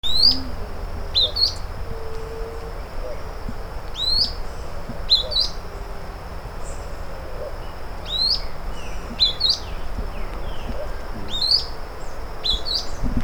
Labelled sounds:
Grey-bellied Spinetail (Synallaxis cinerascens)
- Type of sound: song
- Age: adult
- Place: Tamarana, Tamarana, Paraná, Brazil
- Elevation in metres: 750
- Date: 2020-10-15 15:30